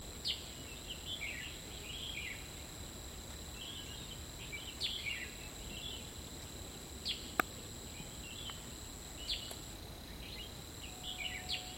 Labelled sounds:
Black-headed Bulbul (Brachypodius melanocephalos)
- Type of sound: call
- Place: Bazarghat F.V., Karimganj, Assam, India
- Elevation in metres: 50
- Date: 2015-12-27 09:00
- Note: I observed 4 Black-headed Bulbuls foraging together. One of them kept calling. There were a number of other birds in the background - most of them were Red-whiskered and Red-vented bulbuls